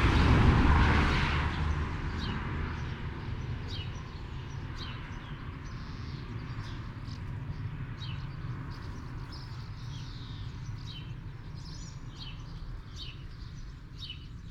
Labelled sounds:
Common House Martin (Delichon urbicum)